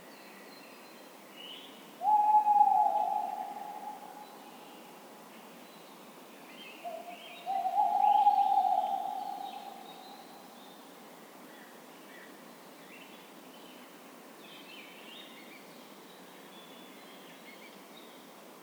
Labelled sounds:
Tawny Owl (Strix aluco)
- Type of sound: song